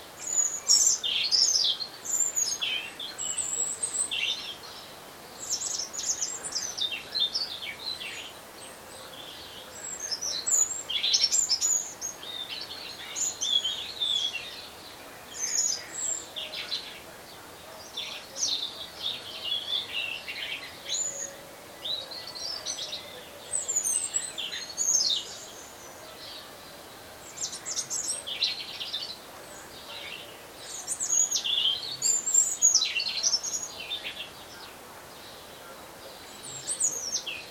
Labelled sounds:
European Robin (Erithacus rubecula)
- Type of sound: song